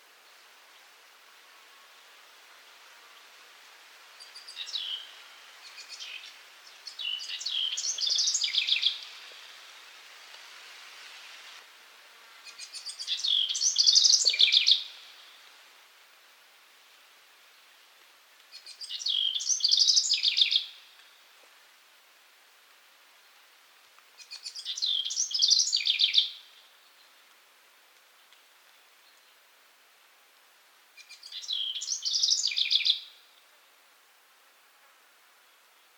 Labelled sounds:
House Wren (Troglodytes aedon)
- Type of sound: song